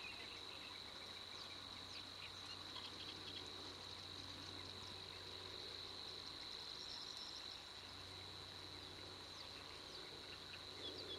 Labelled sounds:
Savi's Warbler (Locustella luscinioides)
- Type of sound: song